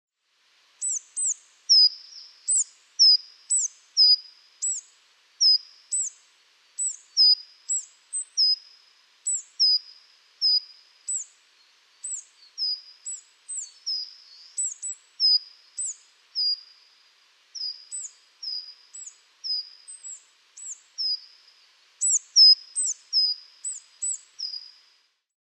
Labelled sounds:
Coal Tit (Periparus ater)
- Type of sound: call
- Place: Karuizawa forest, Nagano Prefecture, Japan
- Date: 2015-05-18 10:00